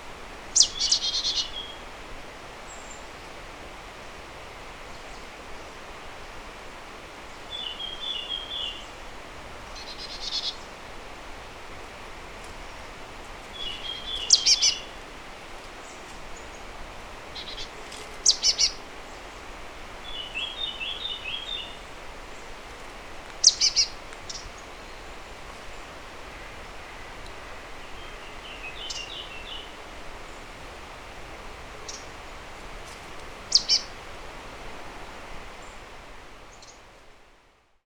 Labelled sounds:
Marsh Tit (Poecile palustris)
- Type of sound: call